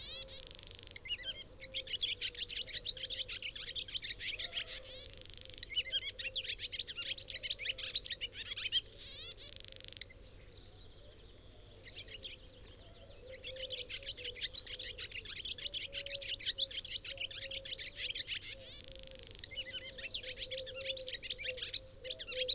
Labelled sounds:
Barn Swallow (Hirundo rustica)
- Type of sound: song
- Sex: male
- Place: Ryedale District (near Helperthorpe), North Yorkshire, England, United Kingdom
- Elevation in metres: 80
- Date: 2014-08-04 05:54